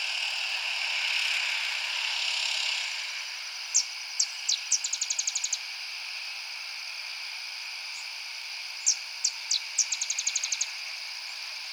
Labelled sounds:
Sedge Wren (Cistothorus stellaris)
- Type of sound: song